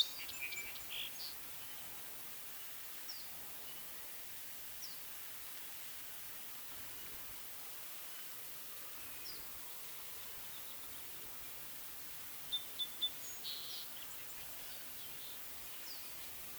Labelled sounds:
Vermilion Flycatcher (Pyrocephalus obscurus)
- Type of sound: song